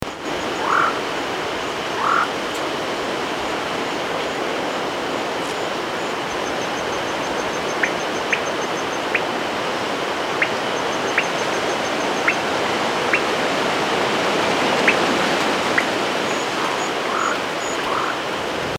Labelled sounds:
Blackish Nightjar (Nyctipolus nigrescens)
- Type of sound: call, song
- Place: Mucajaí, State of Roraima, Brazil
- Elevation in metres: 950
- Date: 2019-02-17 18:30